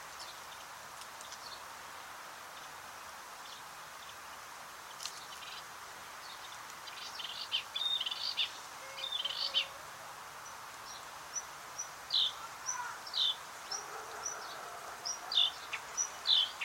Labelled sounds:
Melodious Warbler (Hippolais polyglotta)
- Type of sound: song